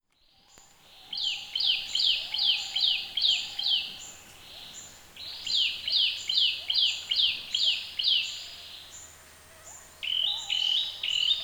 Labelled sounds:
Dark-necked Tailorbird (Orthotomus atrogularis)
- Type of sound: duet, song, trill
- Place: Khlong Yee Substation, Khlong Saeng Wildlife Sanctuary, Suratthani Province, Thailand
- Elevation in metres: 100
- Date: 2016-02-13 08:00